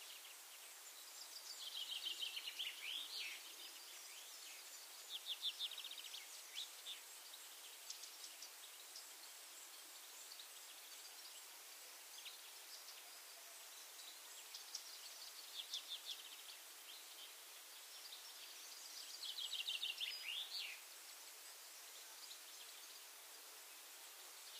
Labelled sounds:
Common Redstart (Phoenicurus phoenicurus)